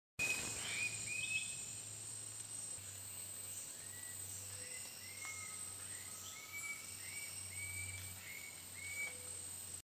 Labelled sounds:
Purplish Jacamar (Galbula chalcothorax)
- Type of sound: song
- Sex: male
- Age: adult
- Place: Puerto Asís, Putumayo, Colombia
- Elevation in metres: 260
- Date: 2021-02-06 10:00
- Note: Se encontraban en su nido con un polluelo